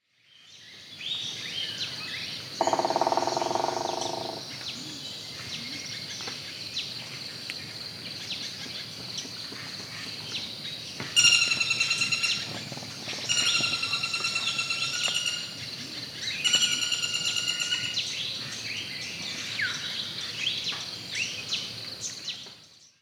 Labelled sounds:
Greater Flameback (Chrysocolaptes guttacristatus)
- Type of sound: call, drumming
- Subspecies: guttacristatus
- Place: Thikhong Substation, Thung Yai Naresuan Wildlife Sanctuary, Thailand
- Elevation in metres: 800
- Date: 2017-12-09 09:00